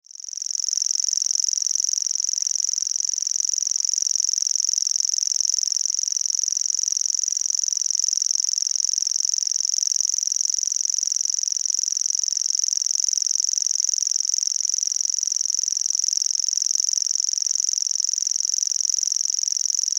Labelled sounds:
Common Grasshopper Warbler (Locustella naevia)
- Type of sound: song
- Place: Hornborgasjön, Västra Götaland, Sweden
- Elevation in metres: 120
- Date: 1965-05-25 00:00